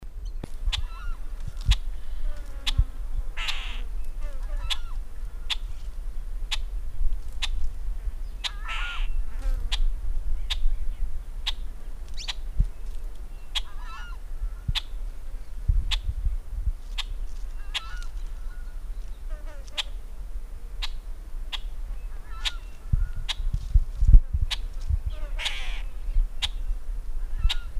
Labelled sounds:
Scarlet-headed Blackbird (Amblyramphus holosericeus)
- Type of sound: call
- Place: Yacuma province, Beni department, Bolivia
- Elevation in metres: 140
- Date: 2006-09-06 16:40